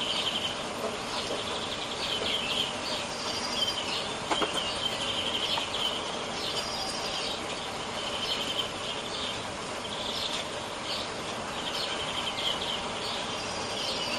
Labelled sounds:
Song Thrush (Turdus philomelos)
- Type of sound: song